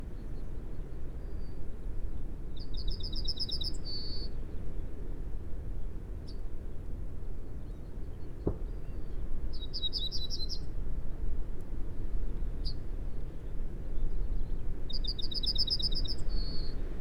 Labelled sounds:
Yellowhammer (Emberiza citrinella)
- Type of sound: call, song
- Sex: male
- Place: Ryedale District (near West Heslerton), North Yorkshire, England, United Kingdom
- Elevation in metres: 160
- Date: 2015-03-04 07:22